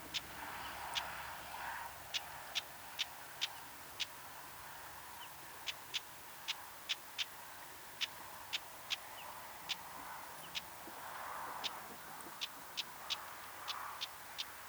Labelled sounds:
Booted Warbler (Iduna caligata)